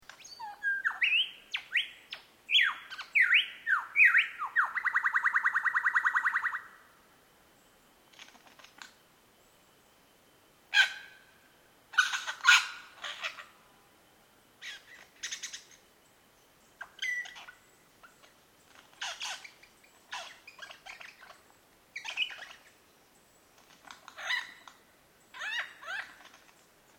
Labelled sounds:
Superb Lyrebird (Menura novaehollandiae)
- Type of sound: song
- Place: Mt. Airly, Capertee Valley, NSW, Australia
- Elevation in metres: 903
- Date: 1994-06-01 15:48
- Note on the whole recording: territorial calls and mimicry from a male